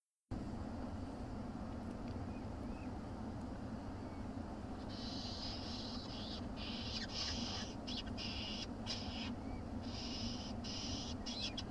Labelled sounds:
Wedge-rumped Storm Petrel (Hydrobates tethys)
- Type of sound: call, song
- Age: adult
- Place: Tocopilla (near El Loa), Tocopilla, Antofagasta, Chile
- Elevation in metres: 60
- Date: 2024-02-02 02:00
- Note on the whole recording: discovery of the first continental colony for this species. Birds were singing from under rock piles. On this recording, at least two birds are singing. Beside the 'song', some soft calls can be heard (chicks?). The sort of vibration heard from 0:58 to 1:20 was also produced by the storm-petrel! The birds were not seen singing, but using flashlight and searching from where the songs were coming from, we could see and identify Wedge-rumped Storm-Petrel